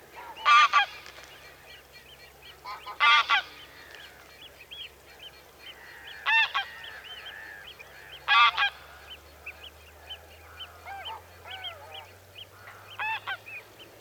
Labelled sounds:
Greylag Goose (Anser anser)
- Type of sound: flight call
- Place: Nordfriesland (near Vollerwiek), Schleswig-Holstein, Germany
- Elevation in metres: 0
- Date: 2023-08-21 21:00